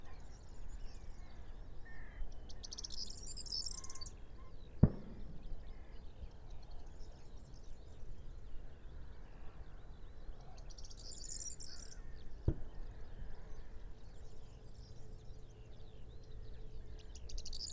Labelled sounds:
Corn Bunting (Emberiza calandra)
- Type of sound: song
- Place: Ryedale District (near West Heslerton), North Yorkshire, England, United Kingdom
- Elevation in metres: 170
- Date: 2017-03-29 08:20